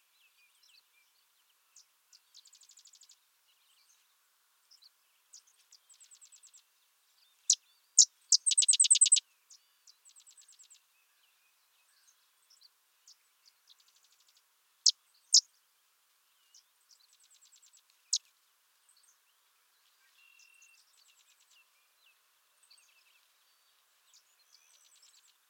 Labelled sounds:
Sedge Wren (Cistothorus stellaris)